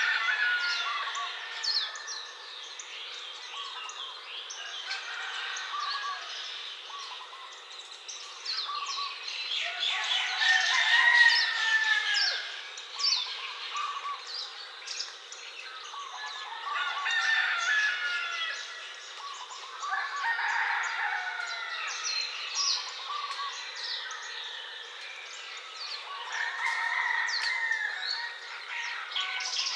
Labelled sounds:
Red Junglefowl (Gallus gallus)
- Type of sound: call